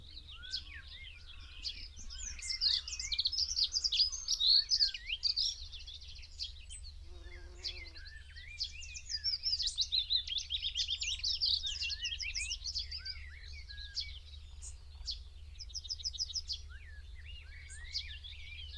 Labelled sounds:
Willow Warbler (Phylloscopus trochilus)
- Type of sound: call, song
- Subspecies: trochilus
- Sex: male
- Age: adult
- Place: Ryedale District (near Helperthorpe), North Yorkshire, England, United Kingdom
- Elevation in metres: 80
- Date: 2020-06-15 06:55
- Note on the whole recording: Willow warbler song ... xlr SASS on tripod to Zoom H5 ... not filtered ... background noise ... taken from extended recording ... foggy morning ... moisture falling from trees